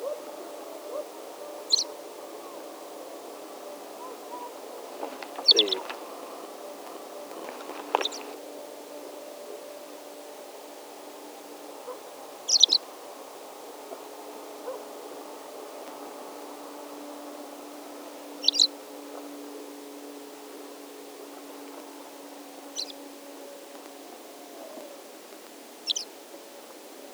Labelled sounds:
Temminck's Lark (Eremophila bilopha)
- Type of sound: call
- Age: adult
- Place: Izoumgane, Tinghir Province, Drâa-Tafilalet, Morocco
- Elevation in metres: 1600
- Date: 2024-03-13 08:30
- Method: in the hand